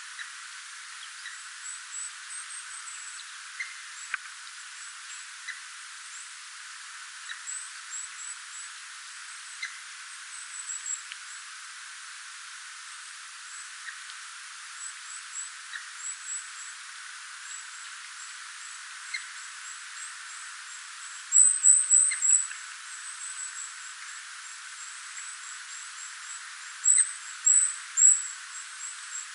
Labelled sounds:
Grey-headed Woodpecker (Picus canus)
- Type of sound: call